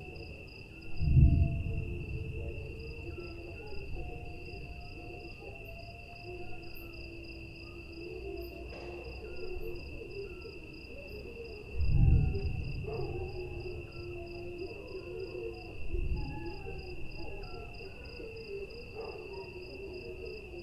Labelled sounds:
Eurasian Scops Owl (Otus scops)
- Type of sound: song